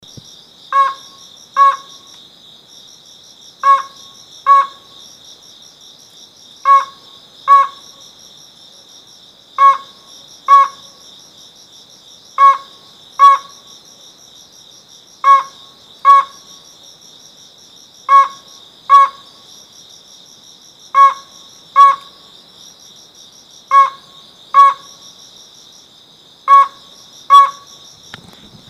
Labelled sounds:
Slaty-legged Crake (Rallina eurizonoides)
- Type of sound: song
- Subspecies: sepiaria
- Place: Kunigami-son, Kunigami-gun, Okinawa-ken, Japan
- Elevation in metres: 45
- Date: 2019-05-21 21:30